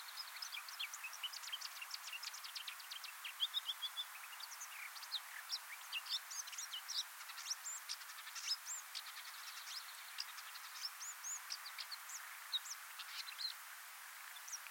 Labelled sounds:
Red-backed Shrike (Lanius collurio)
- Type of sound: song